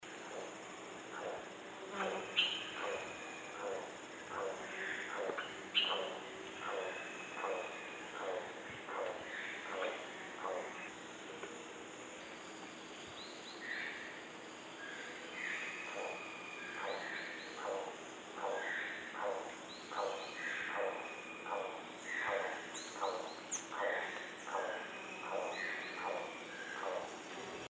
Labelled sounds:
Golden-collared Toucanet (Selenidera reinwardtii)
- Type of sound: song
- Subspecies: langsdorffii
- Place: Rio Chandless, Parque Estadual Chandless, Manoel Urbano, Acre, Brazil
- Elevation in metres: 180
- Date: 2008-02-16 7:40